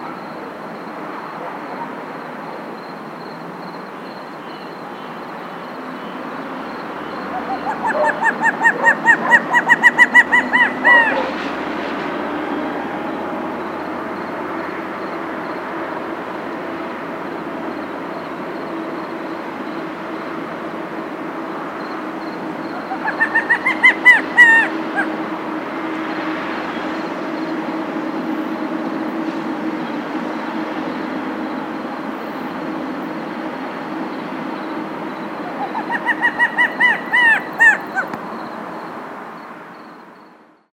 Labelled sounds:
Koepcke's Screech Owl (Megascops koepckeae)
- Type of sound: song